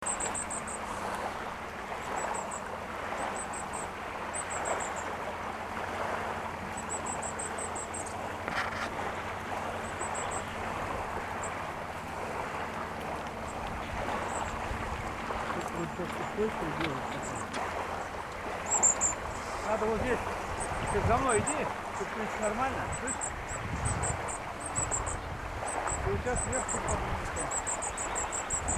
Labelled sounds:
Long-tailed Tit (Aegithalos caudatus)
- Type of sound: begging call
- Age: juvenile
- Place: Vodoleyevo, Mariinsko-Posadsky District, Chuvashia, Russian Federation
- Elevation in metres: 80
- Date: 2020-06-13 08:00